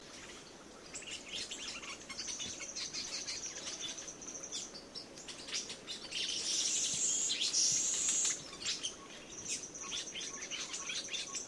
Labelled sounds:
Vieillot's Black Weaver (Ploceus nigerrimus)
- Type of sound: call, song
- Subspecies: castaneofuscus
- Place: Assouindé, Sud-Comoé, Ivory Coast
- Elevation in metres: 10
- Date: 2016-02-14 09:30